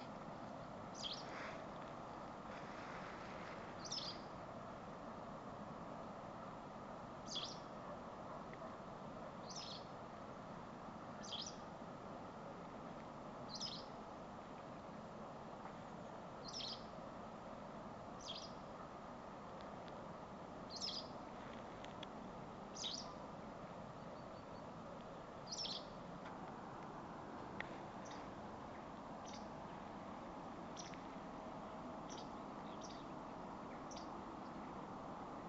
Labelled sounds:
White Wagtail (Motacilla alba)
- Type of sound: call